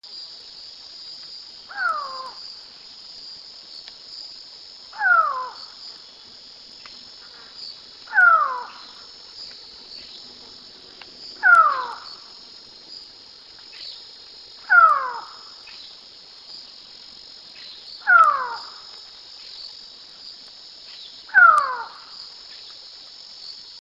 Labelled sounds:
Collared Forest Falcon (Micrastur semitorquatus)
- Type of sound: song
- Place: Reserva Natural da Vale - Linhares, Espirito Santo, Brazil
- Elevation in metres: 50
- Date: 2009-01-27 07:13
- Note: In response playback